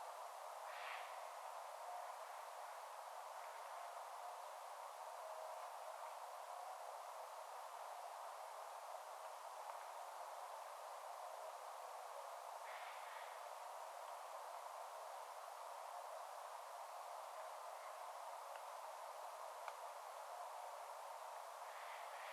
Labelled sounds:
Eurasian Jay (Garrulus glandarius)